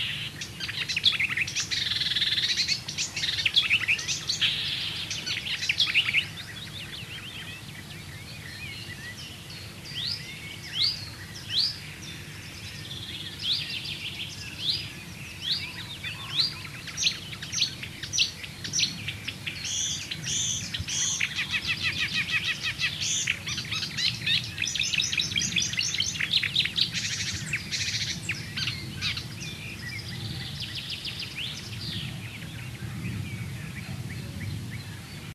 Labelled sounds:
Marsh Warbler (Acrocephalus palustris)
- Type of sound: song